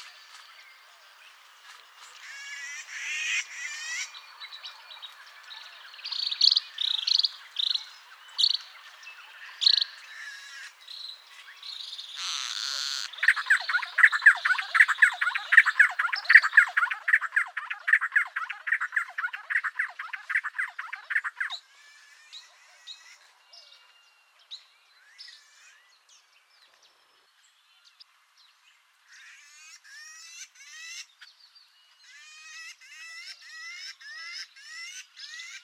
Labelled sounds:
Giant Wren (Campylorhynchus chiapensis)
- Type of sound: call, song
- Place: nr Puerto Arista, Chiapas, Mexico
- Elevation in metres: 10
- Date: 2015-03-30 08:09
- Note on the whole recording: group fussing at something like a snake, but we could not figure out what; much filtering of voices